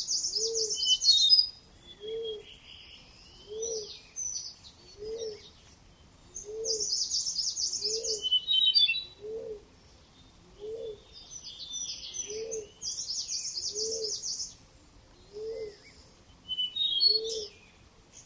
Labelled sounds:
White-tailed Robin (Myiomela leucura)
- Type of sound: call